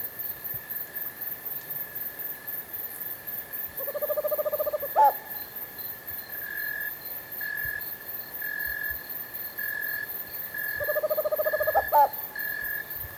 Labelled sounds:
Tropical Screech Owl (Megascops choliba)